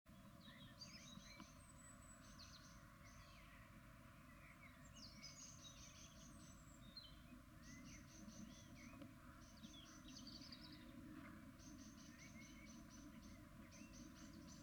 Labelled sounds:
Common Blackbird (Turdus merula)
- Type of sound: alarm call, call, song
- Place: diedorf, kursana..domizil..'haus vinzenz'/schwaben, bayern, Germany
- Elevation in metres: 500
- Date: 2023-03-18